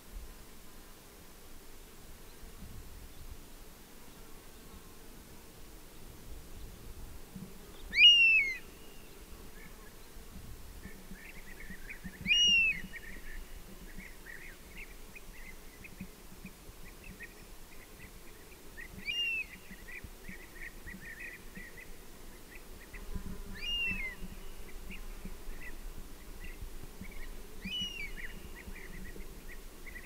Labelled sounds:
European Honey Buzzard (Pernis apivorus)
- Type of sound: flight call